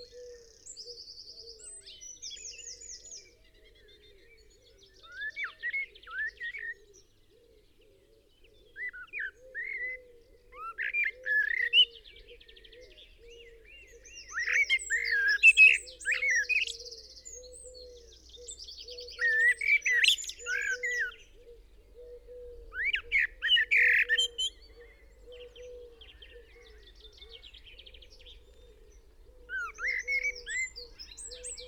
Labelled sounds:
Common Blackbird (Turdus merula)
- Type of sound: song